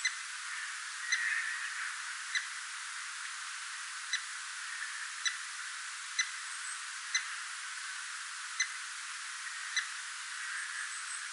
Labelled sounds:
Grey-headed Woodpecker (Picus canus)
- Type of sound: call